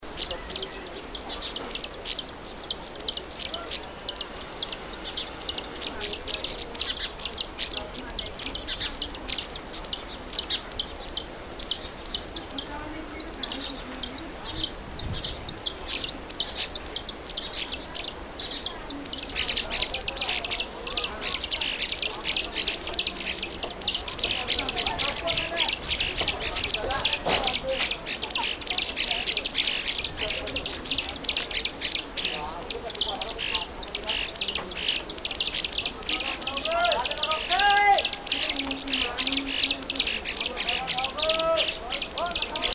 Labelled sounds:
Streaked Laughingthrush (Trochalopteron lineatum)
- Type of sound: call
- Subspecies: lineatum
- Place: Jungle Lore Birding Lodge, Pangot, Uttarakhand, India
- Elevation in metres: 2200
- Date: 2011-03-02
- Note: Several birds foraging through the brush next to our cottage